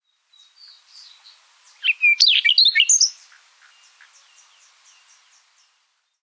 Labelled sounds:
Siberian Rubythroat (Calliope calliope)
- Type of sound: song
- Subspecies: beicki
- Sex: male
- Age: adult
- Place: Laoye Shan, Datong, Qinghai, China
- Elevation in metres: 2800
- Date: 2013-06-12 09:00